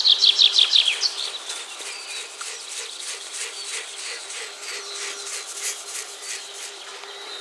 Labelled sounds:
Northern Raven (Corvus corax)
- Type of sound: flight call
- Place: Włodawa (near Żłobek), włodawski, lubelskie, Poland
- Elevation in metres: 160
- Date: 2019-03-21 09:00